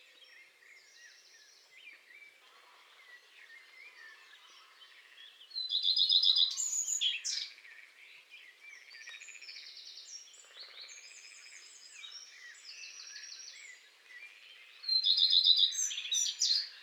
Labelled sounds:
Common Redstart (Phoenicurus phoenicurus)
- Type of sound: song